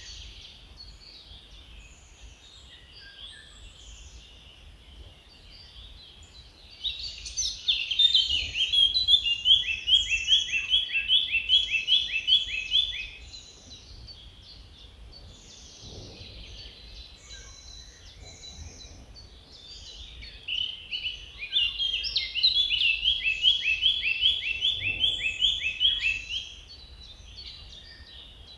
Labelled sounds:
Eurasian Blackcap (Sylvia atricapilla)
- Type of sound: song